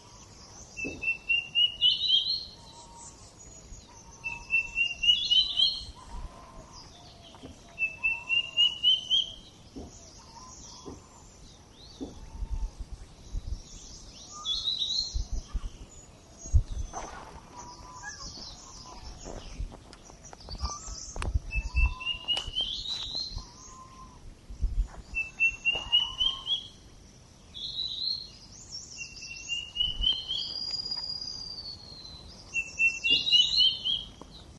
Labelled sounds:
Square-tailed Drongo-Cuckoo (Surniculus lugubris)
- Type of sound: call